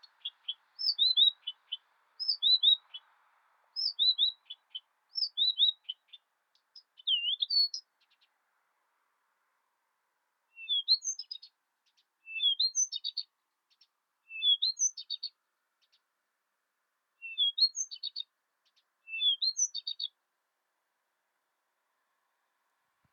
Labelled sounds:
Blyth's Reed Warbler (Acrocephalus dumetorum)
- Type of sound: song